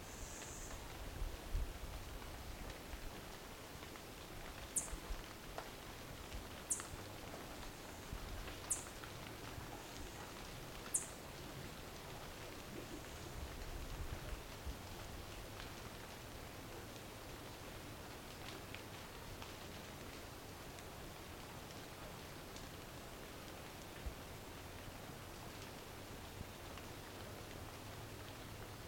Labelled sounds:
Buff-tailed Coronet (Boissonneaua flavescens)